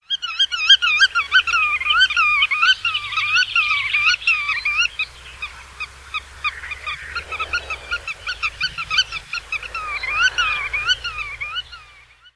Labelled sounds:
Black-tailed Godwit (Limosa limosa)
- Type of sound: song
- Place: Biebrza Marshes, Dluga Luka, Poland
- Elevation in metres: 100
- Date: 2011-05-26 07:00